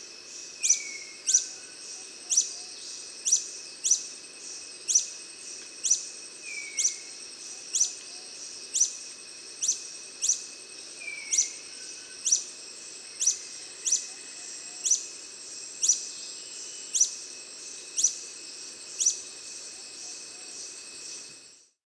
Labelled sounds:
Long-billed Hermit (Phaethornis longirostris)
- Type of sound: song